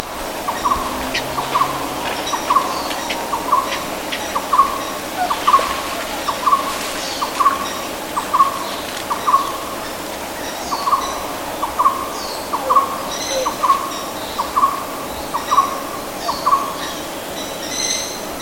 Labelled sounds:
Black-browed Barbet (Psilopogon oorti)
- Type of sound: song
- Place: Fraser's Hill, Pahang, Malaysia
- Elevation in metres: 1200
- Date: 2013-09-12 08:30